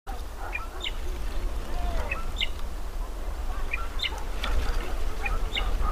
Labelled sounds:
Iberian Grey Shrike (Lanius meridionalis)
- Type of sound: song
- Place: espartinas, sevilla, andalucía, Spain
- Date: 2017-01-07